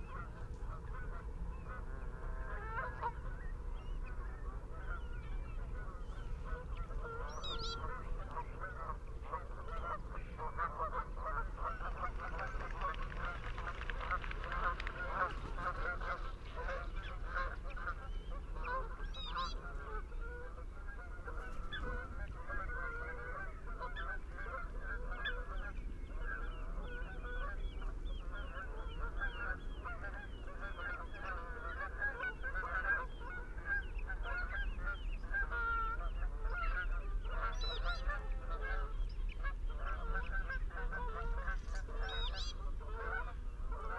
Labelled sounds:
Canada Goose (Branta canadensis)
- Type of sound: call